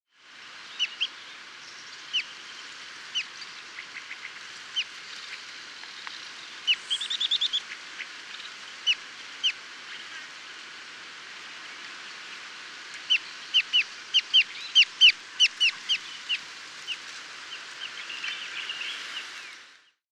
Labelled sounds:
Senegal Eremomela (Eremomela pusilla)
- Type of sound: call
- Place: Kiang West, Lower River, Gambia
- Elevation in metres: 40
- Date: 2018-06-20 17:00